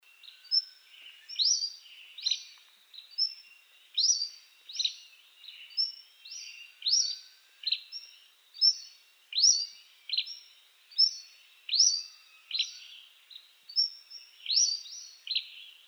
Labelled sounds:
Cordilleran Flycatcher (Empidonax occidentalis)
- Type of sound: dawn song
- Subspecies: hellmayri
- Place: Arcadia Campground, Pinalenos, Graham County, Arizona, United States
- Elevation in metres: 2000
- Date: 2015-06-03 04:35